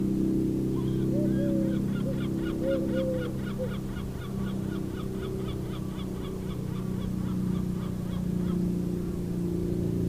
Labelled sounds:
European Herring Gull (Larus argentatus)
- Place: Roosendaal, Roosendaal, Noord-Brabant, Netherlands
- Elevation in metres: 10
- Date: 2020-09-13 07:58